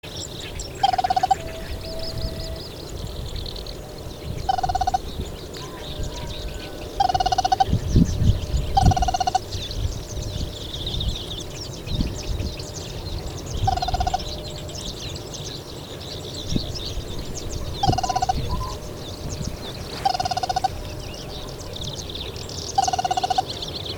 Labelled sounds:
Band-bellied Crake (Zapornia paykullii)
- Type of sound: song
- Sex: male
- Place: Sibirtsevo, Chernigovskiy rayon, Primorskiy kray, Russian Federation
- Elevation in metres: 70
- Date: 2015-05-25 06:30